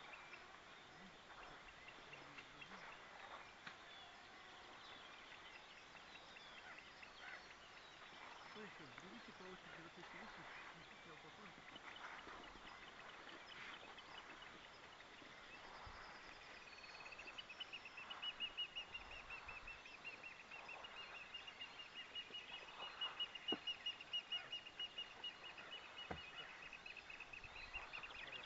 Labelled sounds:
Little Ringed Plover (Charadrius dubius)
- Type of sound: call, song
- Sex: female, male
- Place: Poretskiy rayon, Chuvashia, Russian Federation
- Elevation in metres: 80
- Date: 2013-06-09 09:00